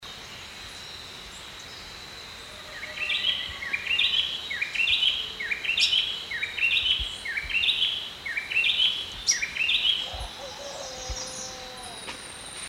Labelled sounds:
Grey-breasted Wood Wren (Henicorhina leucophrys)
- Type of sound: song
- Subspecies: bangsi
- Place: Magdalena: San Lorenzo ridge, Sierra Nevada de Santa Marta, Colombia
- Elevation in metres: 1600
- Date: 2007-02-23 06:10